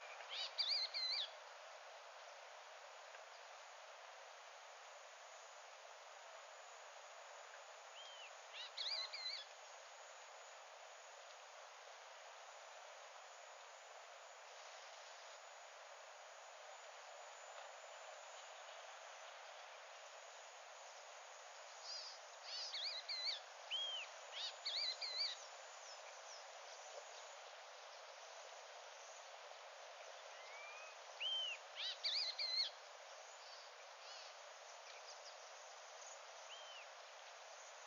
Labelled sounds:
Tropical Gnatcatcher (Polioptila plumbea)
- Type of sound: call
- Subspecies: maior
- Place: San Marcos, Cajamarca, Peru
- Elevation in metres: 2600
- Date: 2017-10-28 06:30